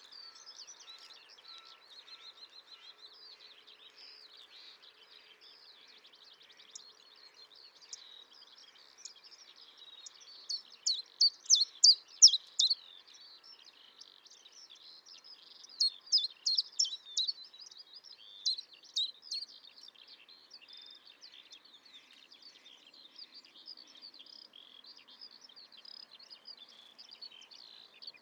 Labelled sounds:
Common Chiffchaff (Phylloscopus collybita)